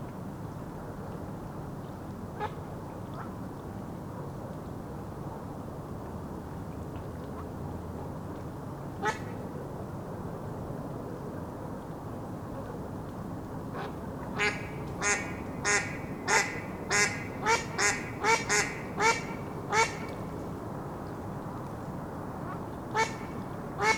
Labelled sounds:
Mallard (Anas platyrhynchos)
- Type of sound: call